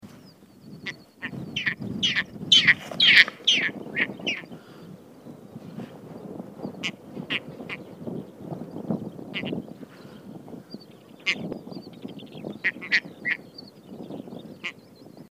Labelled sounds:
Great Skua (Stercorarius skua)
- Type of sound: call
- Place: Fair Isle, Shetland Islands, Scotland, United Kingdom
- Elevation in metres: 50
- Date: 2016-05-23 13:50
- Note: One of a pair? calling